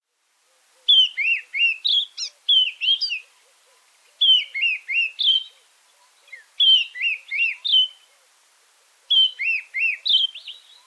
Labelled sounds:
White-browed Scrub Robin (Cercotrichas leucophrys)
- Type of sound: song
- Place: Ndlambe Local Municipality (near Boesmansriviermond), Western District, Eastern Cape, South Africa
- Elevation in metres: 10
- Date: 2021-07-16 08:58
- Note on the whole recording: Singing from the top of a bush in scrub above a wooded valley